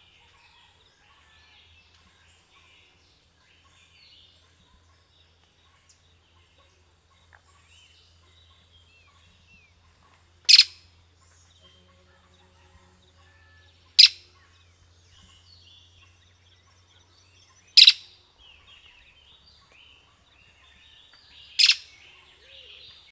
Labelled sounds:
Streak-capped Treehunter (Thripadectes virgaticeps)
- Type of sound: call